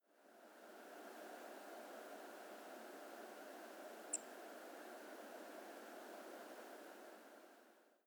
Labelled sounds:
Song Thrush (Turdus philomelos)
- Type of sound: flight call, nocturnal flight call
- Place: Tychy Hetmańska (near Tychy), Tychy, śląskie, Poland
- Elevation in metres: 260
- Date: 2020-09-21 23:55